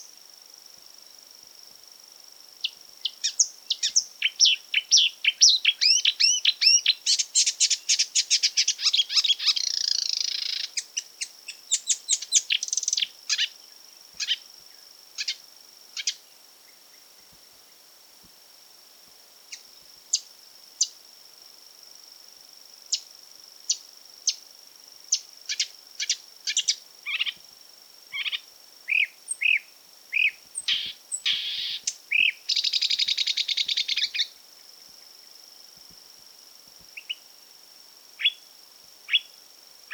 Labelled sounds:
Marsh Warbler (Acrocephalus palustris)
- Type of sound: song